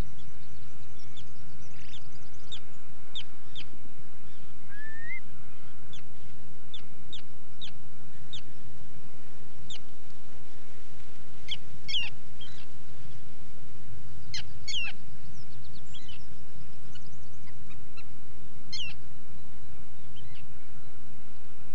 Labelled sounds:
Arctic Tern (Sterna paradisaea)
- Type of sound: flight call